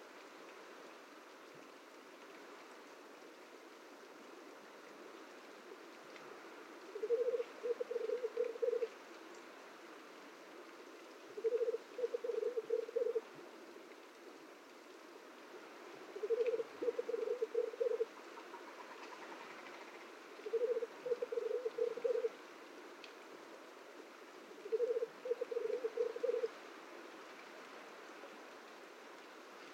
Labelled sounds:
Black Grouse (Lyrurus tetrix)
- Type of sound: song